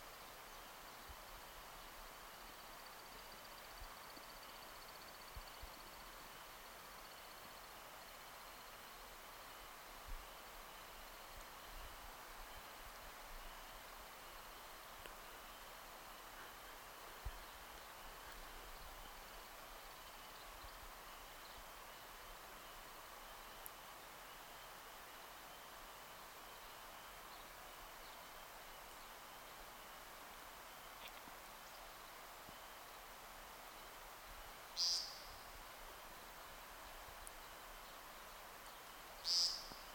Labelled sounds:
American Woodcock (Scolopax minor)